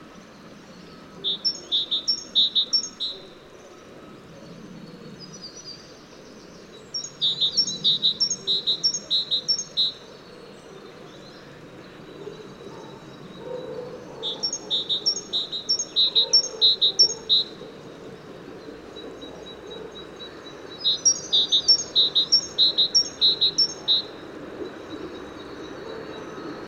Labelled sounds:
Great Tit (Parus major)
- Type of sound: song